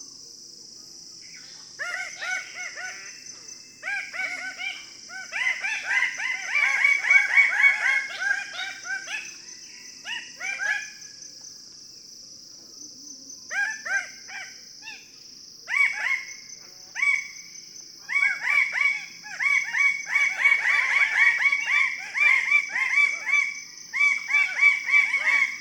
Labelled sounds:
Red Bird-of-paradise (Paradisaea rubra)
- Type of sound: song